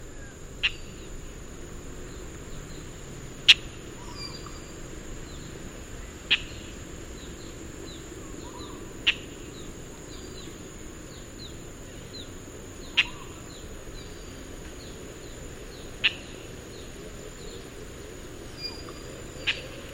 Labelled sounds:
Oriental Dollarbird (Eurystomus orientalis)
- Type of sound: call
- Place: Kai Kecil, Indonesia
- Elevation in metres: 10
- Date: 2017-08-15 08:30